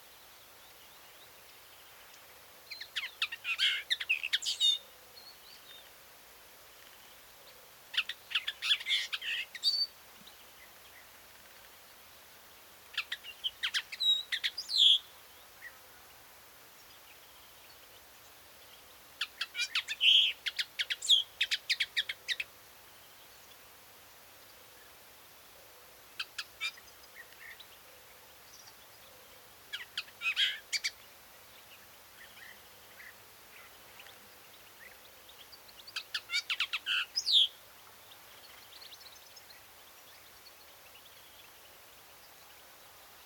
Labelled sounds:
Common Linnet (Linaria cannabina)
- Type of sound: song